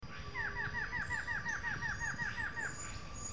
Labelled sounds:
Variable Antshrike (Thamnophilus caerulescens)
- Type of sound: song
- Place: Paraje María Soledad, Dpto Gral Belgrano, Misiones, Argentina
- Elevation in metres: 320